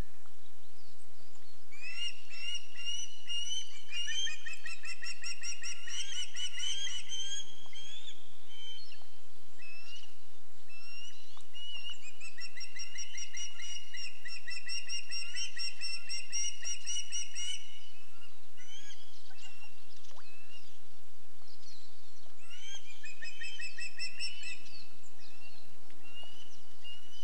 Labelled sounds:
Western Osprey (Pandion haliaetus)
- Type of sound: call